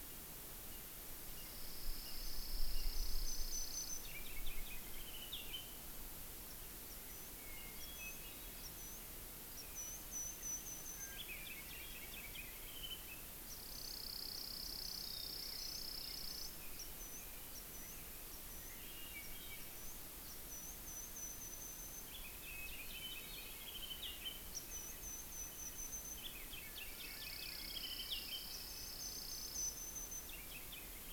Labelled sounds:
Ruby-crowned Kinglet (Corthylio calendula)
- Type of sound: call, song
- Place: Division No. 18, Unorganized (near Wollaston Lake), Division No. 18, Saskatchewan, Canada
- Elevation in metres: 440
- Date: 2018-06-09 06:12
- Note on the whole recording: At Saskatchewan Breeding Bird Atlas point count location 13VEE66 - 41. If the solid minute of "chewy-chewy-chewy" wasn't enough for you, there is a longer recording available from the recordist